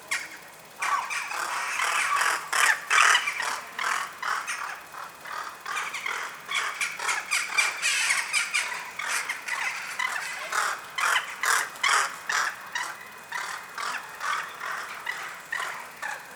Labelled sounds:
Rook (Corvus frugilegus)
- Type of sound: call, flight call
- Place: Greifswald, Mecklenburg-Vorpommern, Germany
- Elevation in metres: 0
- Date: 2020-12-16 11:53
- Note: Before I started the recording this individual was playing with small twigs then disturbed by 2 Coloeus monedula. Then the crow was flying very close around the tree with 2 Coloeus monedula, 2 Corvus frugilegus and 1 Corvus corone. Finally it was sitting down beside the Corvus corone. Samsung Galaxy A510 "Bat recorder"-App + AGPTEK-Lavalier-Mic wav: 48 kHz 16bit 27s; mp3: 48kHz 320kBps 17s HP: 500Hz 12 dB